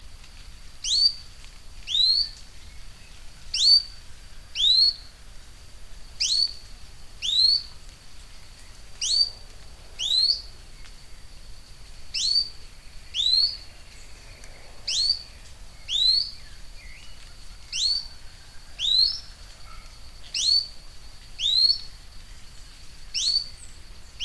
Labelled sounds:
Ochre-cheeked Spinetail (Synallaxis scutata)
- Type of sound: song
- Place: Chapada de Araripe, Ceará, Brazil
- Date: 2004-01-29 07:00
- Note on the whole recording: ID certainty 100%. (Archiv. tape 304 side A track 1 seq. A)